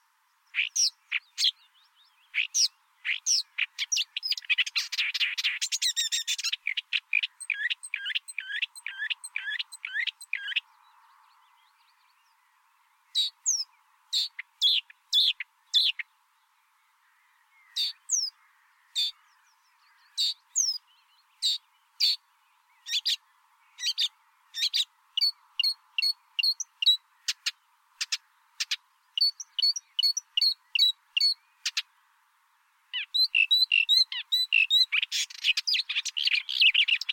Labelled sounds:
Marsh Warbler (Acrocephalus palustris)
- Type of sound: song